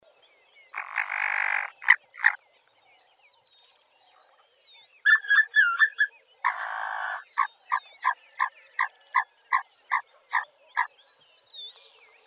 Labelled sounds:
African Green Pigeon (Treron calvus)
- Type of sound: call
- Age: adult
- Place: Kruger Park (near Kruger National Park), Mopani, Limpopo, South Africa
- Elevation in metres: 360
- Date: 1966-12-14 10:30